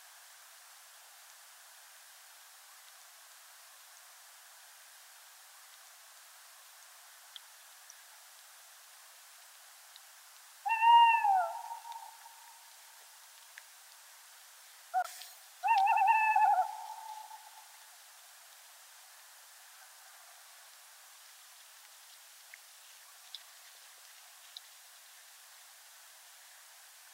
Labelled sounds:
Tawny Owl (Strix aluco)
- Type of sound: song